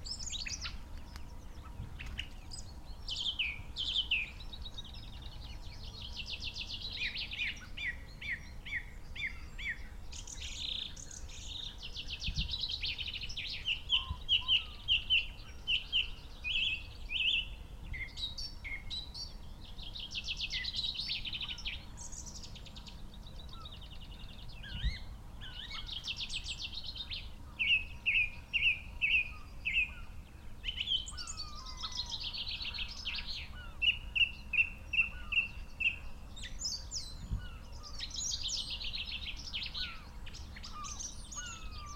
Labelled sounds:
Common Chaffinch (Fringilla coelebs)